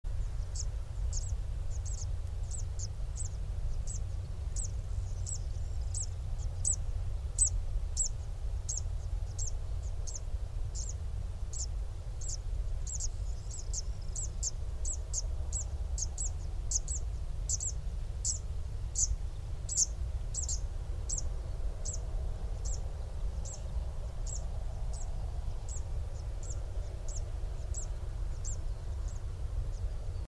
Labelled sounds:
Zitting Cisticola (Cisticola juncidis)
- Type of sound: song
- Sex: male
- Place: aznalcóllar, huelva, andalucía, Spain
- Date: 2017-04-21